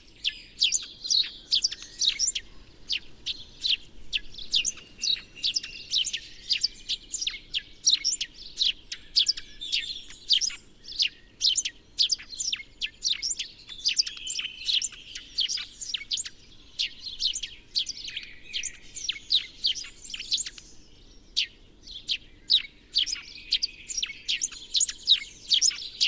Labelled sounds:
Eurasian Tree Sparrow (Passer montanus)
- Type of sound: call